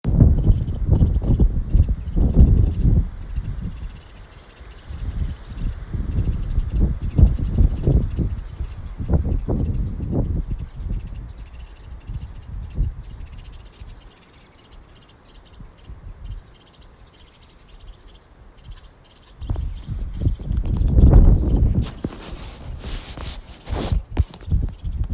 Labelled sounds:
Western Bluebird (Sialia mexicana)
- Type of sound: call
- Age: juvenile
- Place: Sweetwater, Nolan County, Texas, United States
- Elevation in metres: 650
- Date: 2021-11-07 16:00
- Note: Amplified. Changed from mp4 to mp3 There were 16 Western Bluebirds and 3 Eastern Bluebirds present foraging and interacting that I counted. The only ones I saw making this chattering sound were Western Bluebirds. I've never heard the sound before